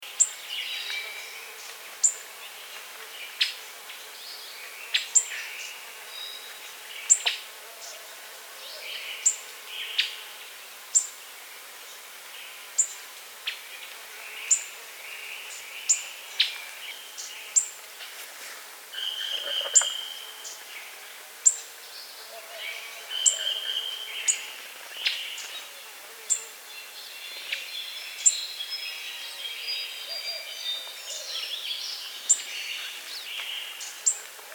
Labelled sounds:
Nashville Warbler (Leiothlypis ruficapilla)
- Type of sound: call
- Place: Reserva Ecológica Sierra de San Juan--La Noria, Nayarit, Mexico
- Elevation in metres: 1600
- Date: 2015-04-10 07:52